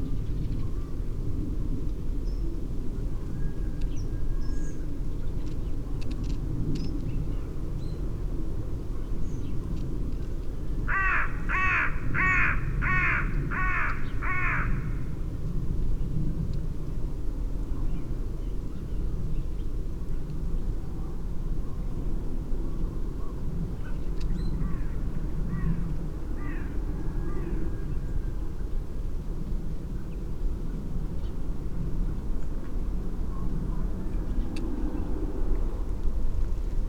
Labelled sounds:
Carrion Crow (Corvus corone)